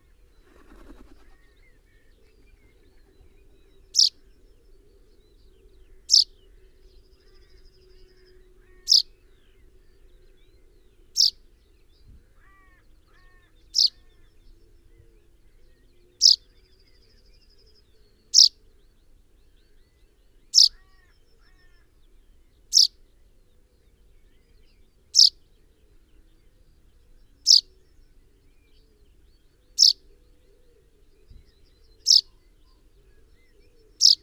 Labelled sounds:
Common Chaffinch (Fringilla coelebs)